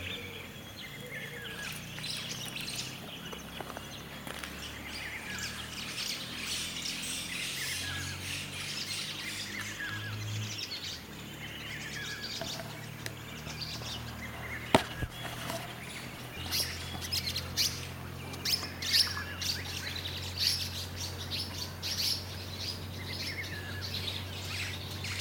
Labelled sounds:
African Paradise Flycatcher (Terpsiphone viridis)
- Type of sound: call